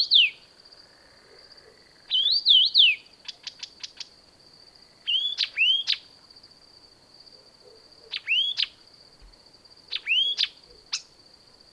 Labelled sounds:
Blyth's Reed Warbler (Acrocephalus dumetorum)
- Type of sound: song